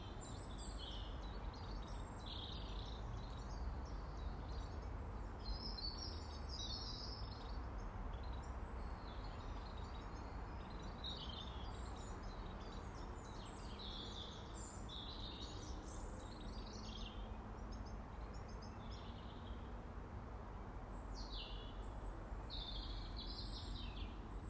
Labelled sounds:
European Goldfinch (Carduelis carduelis)
- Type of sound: call
- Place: Great Britain, Windsor and Maidenhead, England, United Kingdom
- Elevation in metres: 70
- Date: 2019-05-01 09:30
- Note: Calling from inside a rhododendron patch. Soft constant calling in the background, not robin or chiffchaff